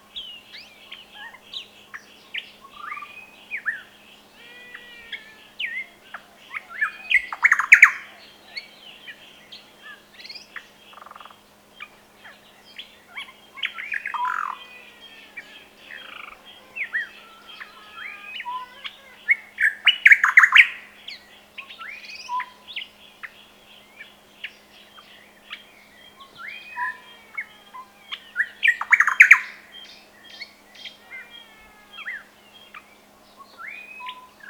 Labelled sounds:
Eastern Nicator (Nicator gularis)
- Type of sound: song